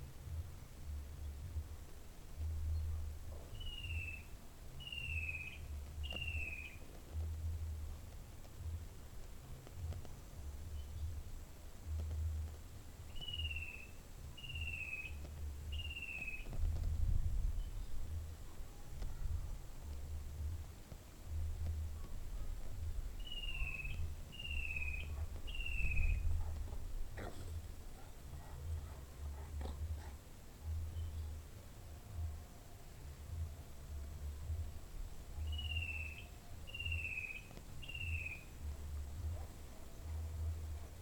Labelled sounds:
Fan-tailed Cuckoo (Cacomantis flabelliformis)
- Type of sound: call